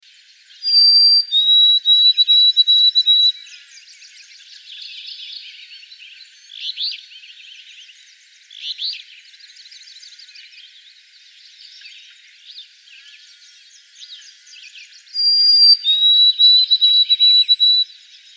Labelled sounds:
White-throated Sparrow (Zonotrichia albicollis)
- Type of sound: song
- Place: Gunflint Trail, Cook Co., Minnesota, United States
- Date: 2007-06-12 09:30